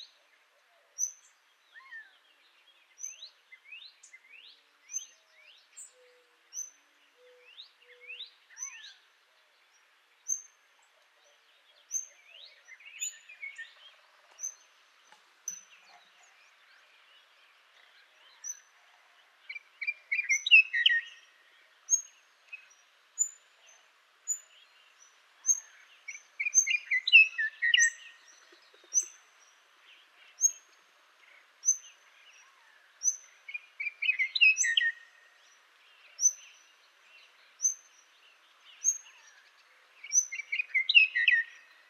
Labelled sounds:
Scott's Oriole (Icterus parisorum)
- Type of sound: song